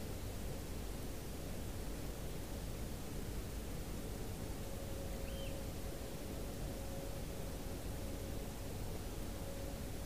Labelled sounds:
Eurasian Oystercatcher (Haematopus ostralegus)
- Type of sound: nocturnal flight call
- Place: Roosendaal, Roosendaal, Noord-Brabant, Netherlands
- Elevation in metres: 10
- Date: 2020-05-03 04:04